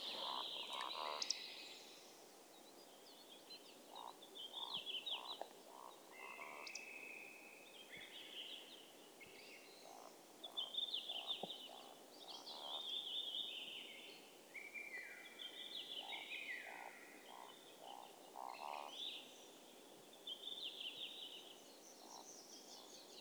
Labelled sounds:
Eurasian Woodcock (Scolopax rusticola)
- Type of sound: flight call
- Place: Gorod Severoural'sk, Sverdlovskaya oblast', Russian Federation
- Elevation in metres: 300
- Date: 2018-06-11 06:30